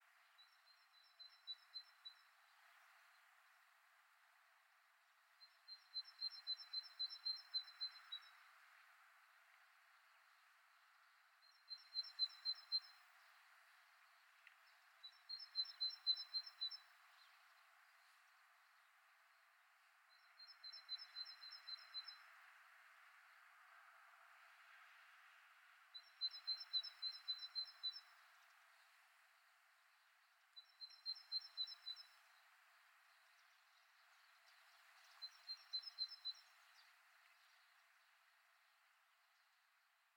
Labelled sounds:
Great Tit (Parus major)
- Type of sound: song
- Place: Bobingen / Schwettinger -in Bayern, Germany
- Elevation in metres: 516
- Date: 2021-02-12